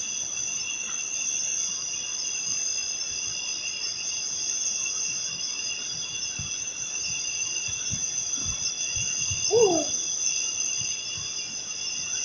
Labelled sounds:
Black-banded Owl (Strix huhula)
- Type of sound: call